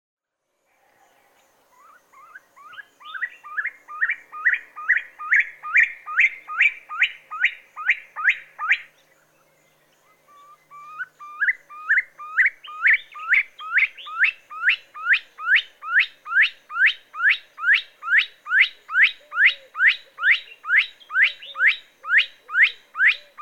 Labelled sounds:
Stone Partridge (Ptilopachus petrosus)
- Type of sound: song
- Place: Abuko Nature Reserve, Gambia
- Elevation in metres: 10
- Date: 2018-06-19 10:00